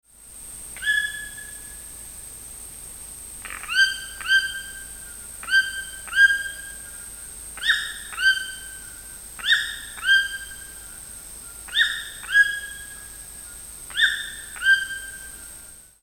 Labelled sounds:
White-throated Toucan (Ramphastos tucanus)
- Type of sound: song
- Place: CNRS Nouragues Research Station, French Guiana
- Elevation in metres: 190
- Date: 2014-11-16 16:00